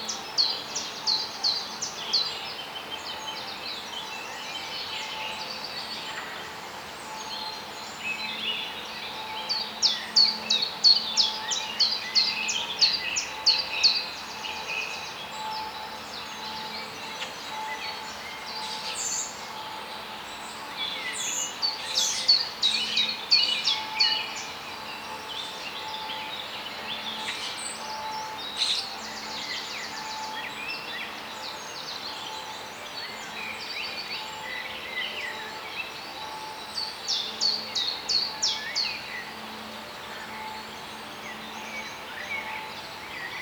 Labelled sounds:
Common Chiffchaff (Phylloscopus collybita)
- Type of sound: song